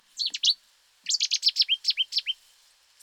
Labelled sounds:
Cetti's Warbler (Cettia cetti)
- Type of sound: song
- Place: Saint-Nazaire, Pyrénées-Orientales, Occitanie, France
- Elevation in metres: 0
- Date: 2017-05-26 14:30
- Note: Tascam DR05 - Wildtronics parabole. During a bird training for AFB (French Agency for Biodiversity - Agence française pour la biodiversité). One song